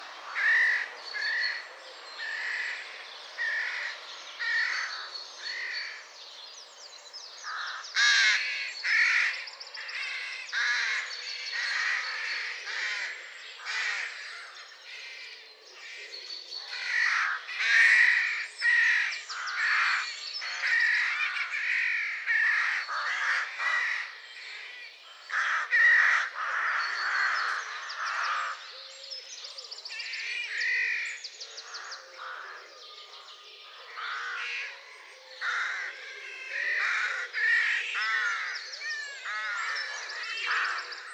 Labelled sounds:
Rook (Corvus frugilegus)
- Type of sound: call
- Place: Saint-Michel-en-Brenne, Indre, Centre-Val de Loire, France
- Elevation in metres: 80
- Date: 2021-04-18 08:44